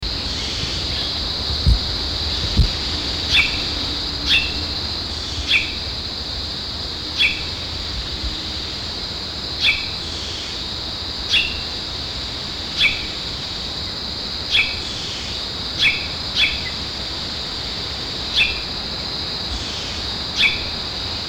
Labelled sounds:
Spotted Fantail (Rhipidura perlata)
- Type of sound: call, song
- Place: Borneo Rainforest Lodge, Danum Valley, Sabah, Borneo, Malaysia
- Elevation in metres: 150
- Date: 1996-12-24 10:00